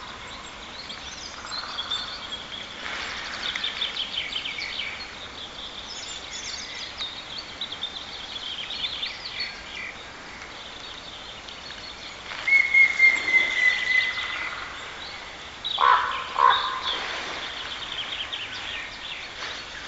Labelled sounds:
Grey-headed Woodpecker (Picus canus)
- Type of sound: Song (B)